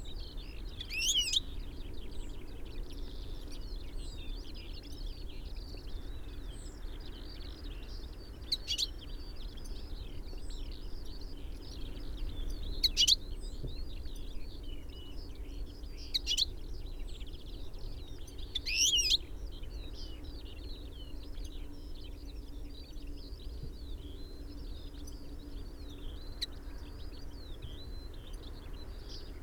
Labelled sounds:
European Goldfinch (Carduelis carduelis)
- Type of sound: call